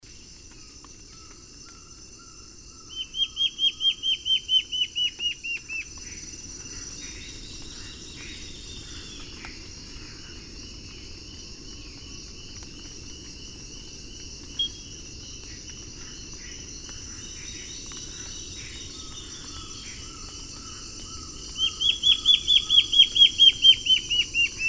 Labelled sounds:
Black-faced Antbird (Myrmoborus myotherinus)
- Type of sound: song
- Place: Parque Nacional da Amazônia, Brazil
- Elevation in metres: 90
- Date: 2000-11-22 07:36
- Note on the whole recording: terra firme forest - 5-6m away, c.1m above ground